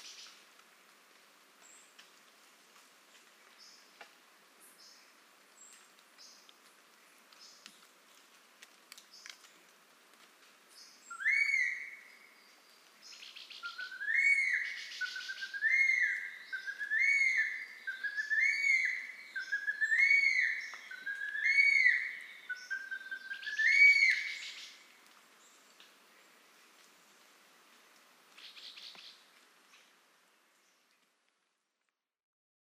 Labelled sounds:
Black Hawk-Eagle (Spizaetus tyrannus)